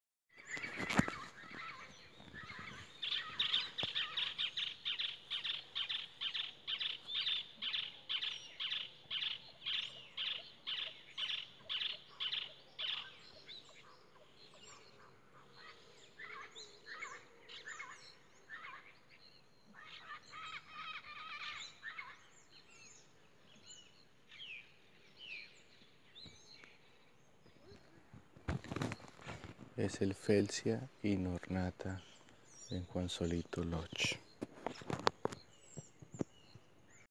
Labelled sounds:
White-bearded Flycatcher (Phelpsia inornata)
- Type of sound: call
- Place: Caño Orosi, Finca Candalayes, Vereda Candalayes, Trinidad, Casanare, Colombia
- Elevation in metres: 150
- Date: 2017-03-22 09:30